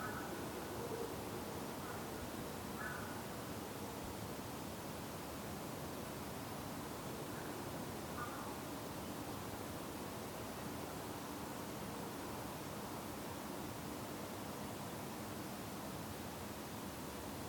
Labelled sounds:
Eurasian Eagle-Owl (Bubo bubo)
- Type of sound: song